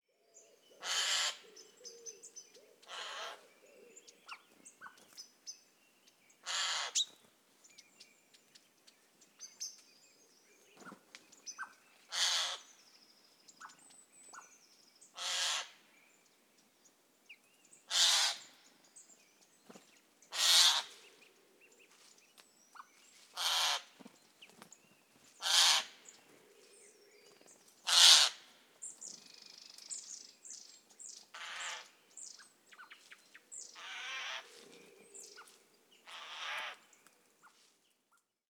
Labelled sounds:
Eurasian Jay (Garrulus glandarius)
- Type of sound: call
- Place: Salvezines, Aude, Occitanie, France
- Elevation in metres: 1100
- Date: 2022-02-28 09:05